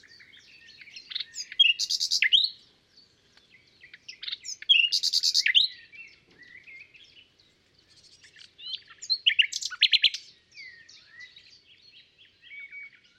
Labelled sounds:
Common Nightingale (Luscinia megarhynchos)
- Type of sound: song
- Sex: male
- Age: adult
- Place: Arrondissement de Commercy (near Lachaussée), Meuse, Grand Est, France
- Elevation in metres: 220
- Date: 2023-06-02 21:00
- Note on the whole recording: Not edited